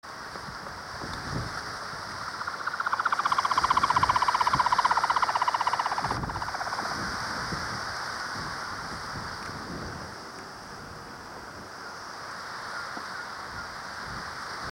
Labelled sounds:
Red-and-white Crake (Laterallus leucopyrrhus)
- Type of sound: song
- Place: Banhado do Pontal da Barra - Pelotas, Rio Grande do Sul, Brazil
- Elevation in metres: 0
- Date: 2008-09-21 09:40